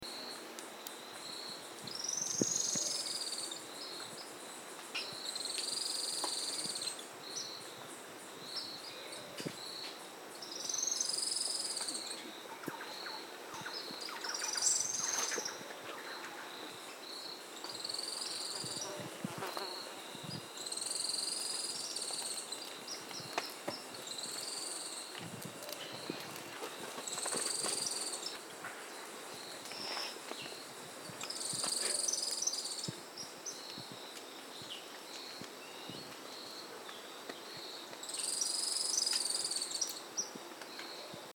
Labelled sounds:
Spotted Barbtail (Premnoplex brunnescens)
- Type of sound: call
- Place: Along trail to Santeni Valley, Ucayali Region, Peru
- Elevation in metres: 1400
- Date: 2013-09-29 12:12
- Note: ID by Dan Lane